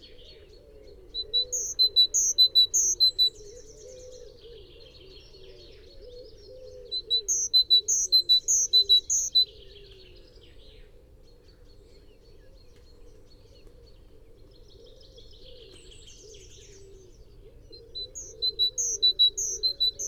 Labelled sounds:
Great Tit (Parus major)